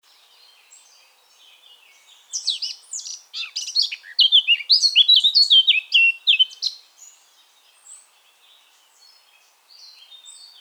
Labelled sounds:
Eurasian Blackcap (Sylvia atricapilla)
- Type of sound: song
- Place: Arrondissement de Clermont-Ferrand (near Royat), Puy-de-Dôme, Auvergne-Rhône-Alpes, France
- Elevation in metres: 480
- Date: 2020-05-24 09:00